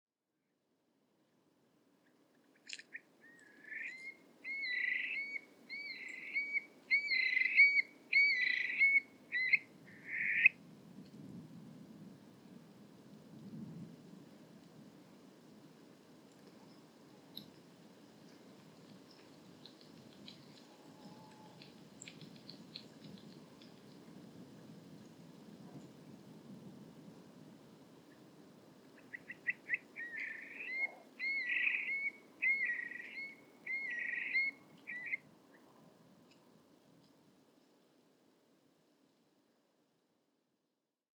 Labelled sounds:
Eurasian Stone-curlew (Burhinus oedicnemus)
- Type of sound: call, song
- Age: adult
- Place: Lusignac, Les Roussies ouest, France
- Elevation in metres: 80
- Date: 2024-03-22 23:45